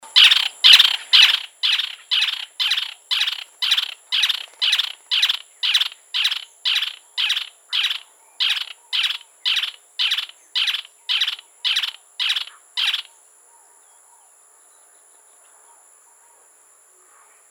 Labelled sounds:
White-bearded Flycatcher (Phelpsia inornata)
- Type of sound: possibly an alarm
- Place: Reserva Patevaca, Finca Pastora, Arauca, Colombia
- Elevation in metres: 130
- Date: 2022-11-06 08:52